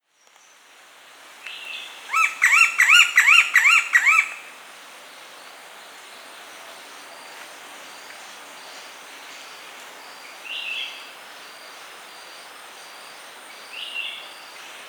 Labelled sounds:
Banded Woodpecker (Chrysophlegma miniaceum)
- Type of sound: call
- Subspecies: perlutum
- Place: Telecom Road, Wang Mai village, Chumphon, Thailand
- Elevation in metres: 380
- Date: 2018-10-20 14:38